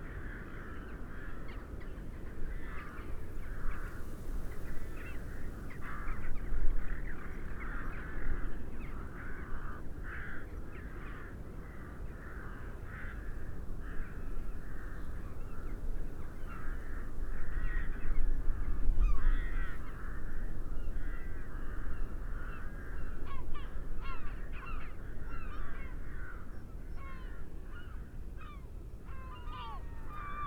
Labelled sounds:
Rook (Corvus frugilegus)